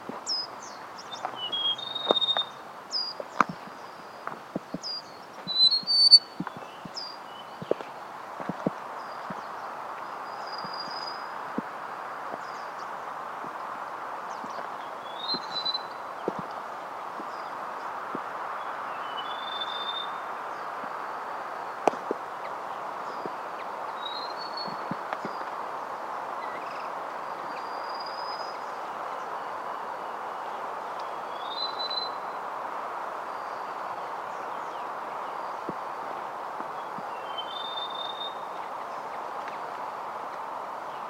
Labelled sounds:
Mountain Tailorbird (Phyllergates cucullatus)
- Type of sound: song
- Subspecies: everetti
- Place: Kelimutu, Kabupaten Ende, Nusa Tenggara Timur, Indonesia
- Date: 1998-08-25